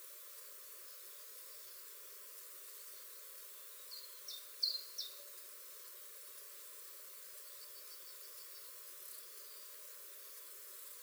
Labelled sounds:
Common Chiffchaff (Phylloscopus collybita)